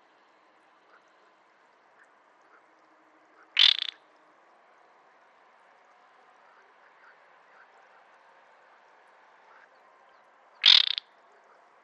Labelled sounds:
Baillon's Crake (Zapornia pusilla)
- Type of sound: female song? or short male song?